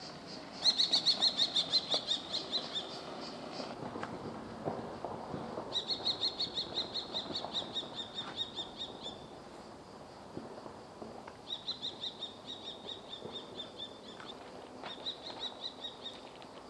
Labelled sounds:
Common Kestrel (Falco tinnunculus)
- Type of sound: call
- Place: Stara Novalja, otok Pag, Zadar, Croatia
- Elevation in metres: 30
- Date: 2016-08-29 19:00